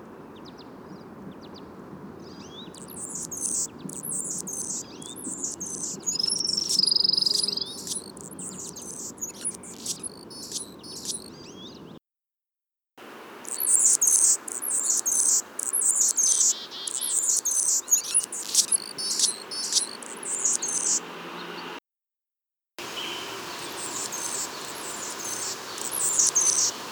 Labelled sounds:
Anna's Hummingbird (Calypte anna)
- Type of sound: call